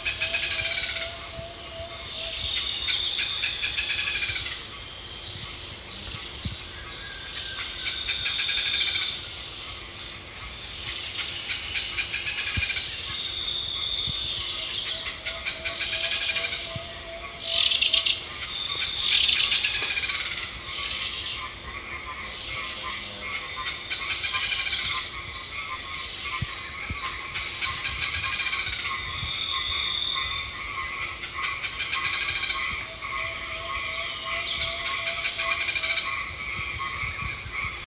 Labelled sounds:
Lineated Foliage-gleaner (Syndactyla subalaris)
- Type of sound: song